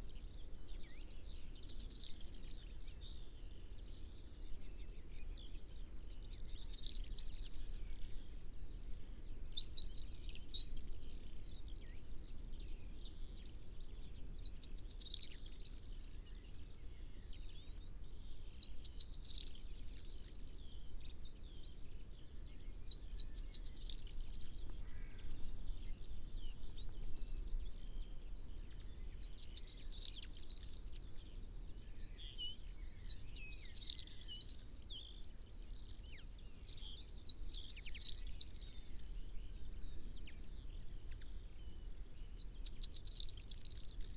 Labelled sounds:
Corn Bunting (Emberiza calandra)
- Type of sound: song